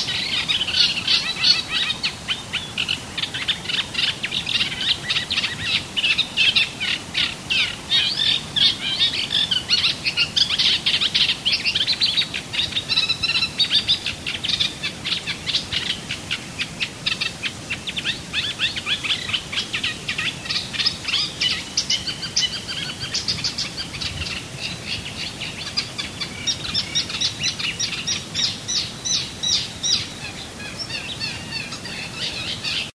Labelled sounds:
Eurasian Reed Warbler (Acrocephalus scirpaceus)
- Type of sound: song